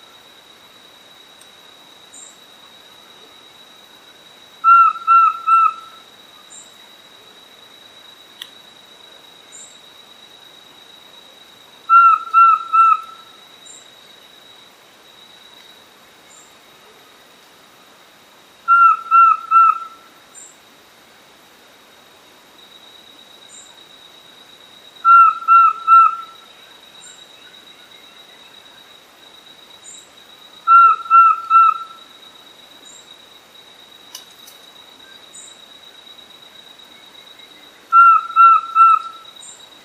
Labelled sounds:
East Brazilian Pygmy Owl (Glaucidium minutissimum)
- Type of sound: song